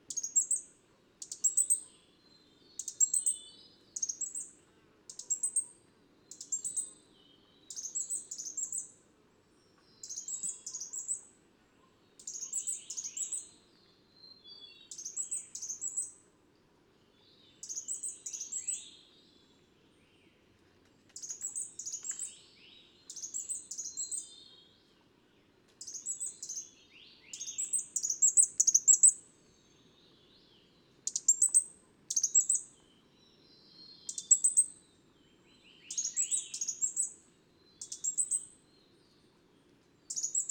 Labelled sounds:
Fire-breasted Flowerpecker (Dicaeum ignipectus)
- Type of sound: song